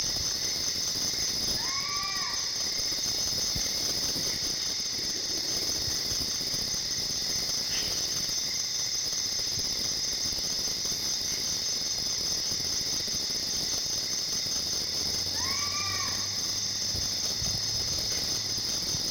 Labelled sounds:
Mottled Owl (Strix virgata)
- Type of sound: call
- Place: Rancho Grande area, Aragua, Venezuela
- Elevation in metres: 1200
- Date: 1993-02-06
- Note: ID certainty 100%. (Archiv. tape 3 side B track 3 seq. B)